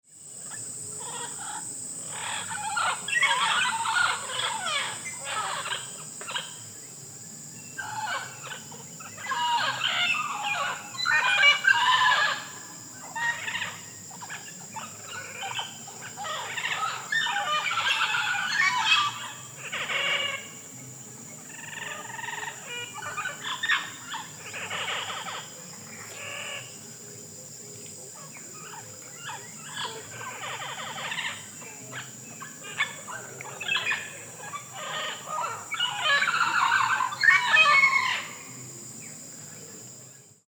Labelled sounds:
Southern Mealy Amazon (Amazona farinosa)
- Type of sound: call
- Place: El Valle-Utría National Park Trail, Colombia
- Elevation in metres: 30
- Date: 2017-01-26 07:54